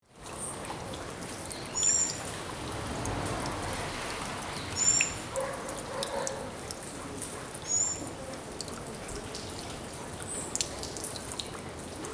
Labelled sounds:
Black-backed Tanager (Stilpnia peruviana)
- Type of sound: call, song
- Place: Pontal do Paraná, Paraná, Brazil
- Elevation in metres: 0
- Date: 2016-05-22 00:00